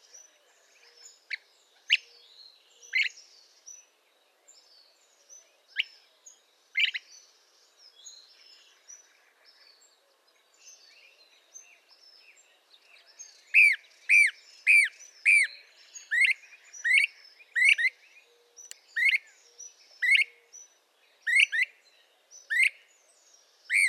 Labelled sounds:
Brown-crested Flycatcher (Myiarchus tyrannulus)